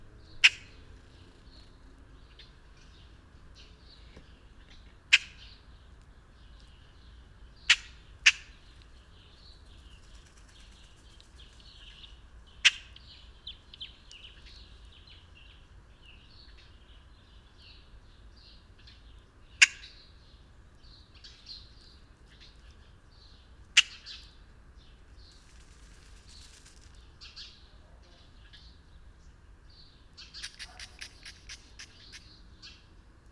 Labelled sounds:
Great-tailed Grackle (Quiscalus mexicanus)
- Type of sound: call
- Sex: male
- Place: Lomas de Bezares Miguel Hidalgo Mexico city, Mexico
- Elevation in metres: 2500
- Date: 2018-01-07 08:00